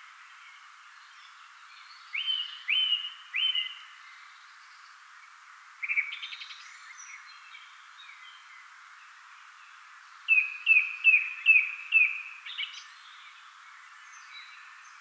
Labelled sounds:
Song Thrush (Turdus philomelos)
- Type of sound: song